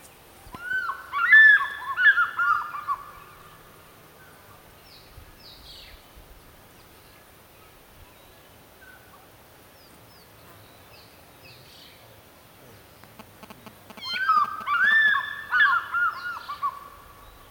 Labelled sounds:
African Fish Eagle (Haliaeetus vocifer)
- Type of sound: call
- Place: Lake Naivasha, Kenya
- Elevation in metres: 1880
- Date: 2023-04-16 12:00